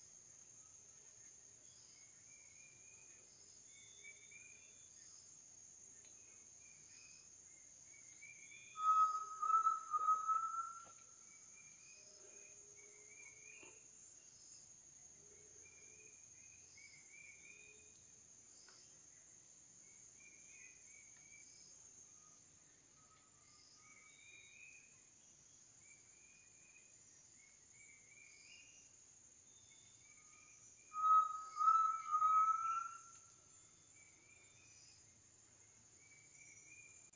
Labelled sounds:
Undulated Tinamou (Crypturellus undulatus)
- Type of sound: song